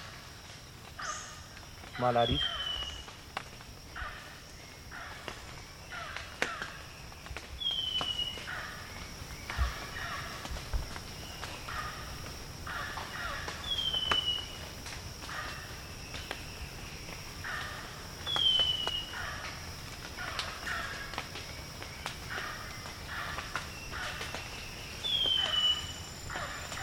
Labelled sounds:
Collared Gnatwren (Microbates collaris)